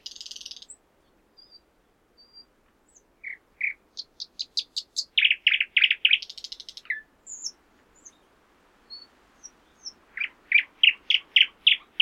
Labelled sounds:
Thrush Nightingale (Luscinia luscinia)
- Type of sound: song